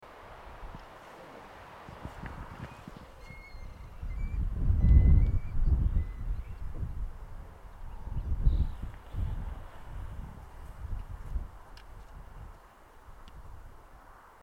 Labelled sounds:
Eurasian Stone-curlew (Burhinus oedicnemus)
- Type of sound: call
- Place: Forest Heath District (near Eriswell), Suffolk, England, United Kingdom
- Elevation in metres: 20
- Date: 2013-07-28 06:30